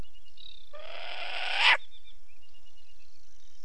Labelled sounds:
Short-eared Owl (Asio flammeus)
- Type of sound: call
- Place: Lawki Swamp, Biebrza NP, Gm. Trzcianne, moniecki, podlaskie, Poland
- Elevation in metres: 100
- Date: 2020-06-21 21:00
- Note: sitting bird